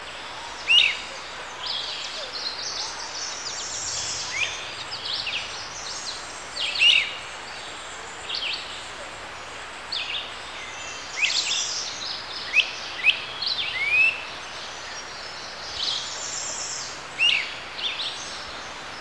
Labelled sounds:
Great Crested Flycatcher (Myiarchus crinitus)